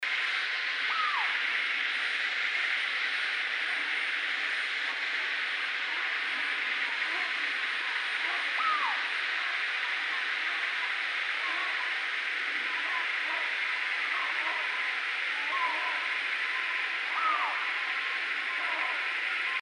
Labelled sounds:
Bornean Banded Pitta (Hydrornis schwaneri)
- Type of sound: song
- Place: Bakalalan-Bario Rd, Sarawak, Indonesia
- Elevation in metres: 1230
- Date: 2014-04-14 10:30